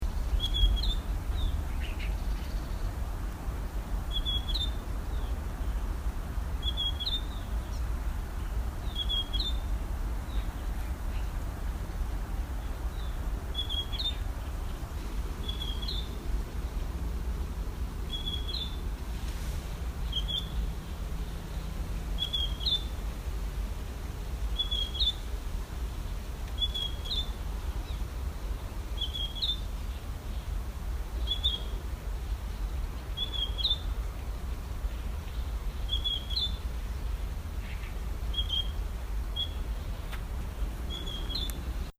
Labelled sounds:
White-spectacled Warbler (Phylloscopus intermedius)
- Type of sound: call
- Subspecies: intermedius
- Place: Doumen-Hiking Trail, Kinmen, Taiwan
- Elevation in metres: 40
- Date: 2016-12-24 12:30
- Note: cognitus morph